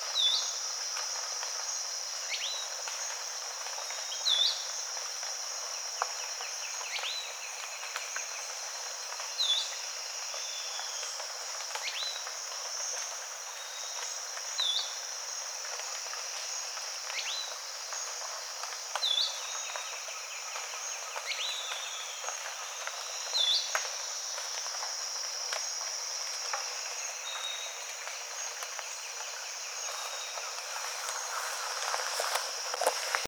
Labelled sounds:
Amazonian Scrub Flycatcher (Sublegatus obscurior)